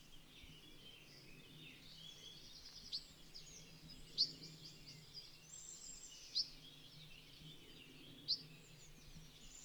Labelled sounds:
European Pied Flycatcher (Ficedula hypoleuca)
- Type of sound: call
- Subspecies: iberiae
- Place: Liébana (near Cahecho), Cantabria, Cantabria, Spain
- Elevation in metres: 850
- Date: 2000-05-17 06:30